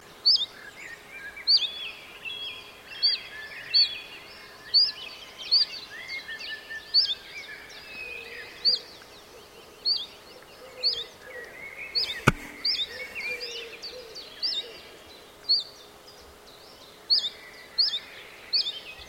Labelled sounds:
Common Chiffchaff (Phylloscopus collybita)
- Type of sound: call, sweeoo call
- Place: Kotten, Winterswijk, Gelderland, Netherlands
- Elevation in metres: 40
- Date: 2017-04-20 08:00
- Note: with nest material